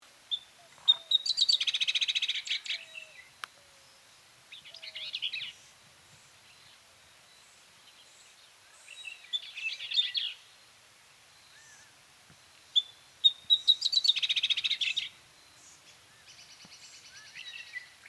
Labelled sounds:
Abert's Towhee (Melozone aberti)
- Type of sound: song
- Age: adult
- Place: Cibola National Wildlife Refuge (near Cibola), La Paz County, Arizona, United States
- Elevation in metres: 70
- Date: 2020-05-04 07:30
- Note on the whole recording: about 10m away in quail bush/mesquite/arrowweed/cottonwood scrub